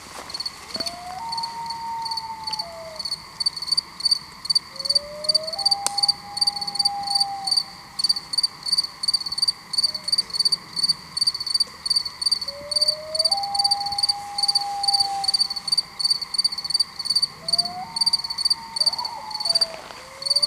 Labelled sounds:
Common Loon (Gavia immer)
- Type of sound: song
- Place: South Frontenac (near Perth Road), Frontenac County, Ontario, Canada
- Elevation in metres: 120
- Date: 2023-05-29 23:00